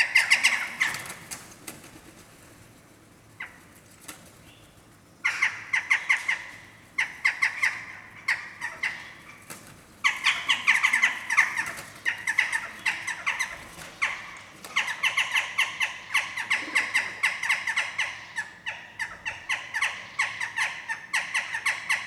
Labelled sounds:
Western Jackdaw (Coloeus monedula)
- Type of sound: call